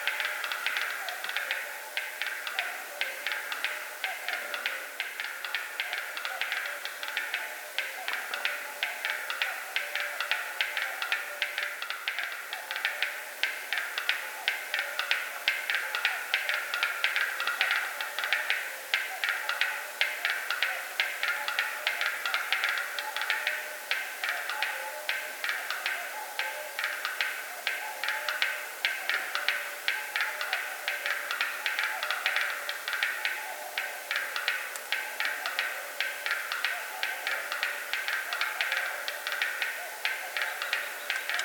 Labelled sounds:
Black-billed Capercaillie (Tetrao urogalloides)